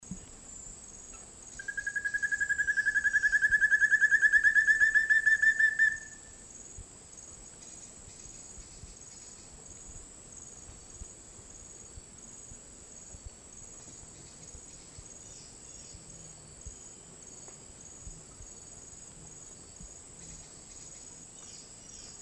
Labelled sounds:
Black-headed Antthrush (Formicarius nigricapillus)
- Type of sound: song
- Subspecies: destructus
- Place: 30km SE San Lorenzo, Esmeraldas, Ecuador
- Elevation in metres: 120
- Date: 1997-07-27 07:50
- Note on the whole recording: Response to playback; walking on ground in understory of primary (or selectively logged) forest. Dense understory, heavy moss load